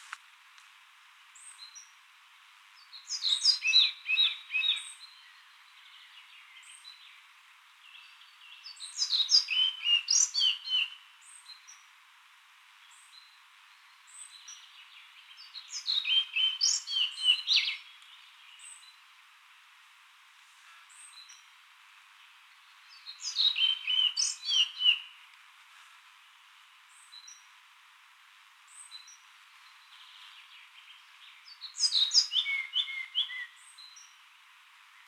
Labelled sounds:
European Pied Flycatcher (Ficedula hypoleuca)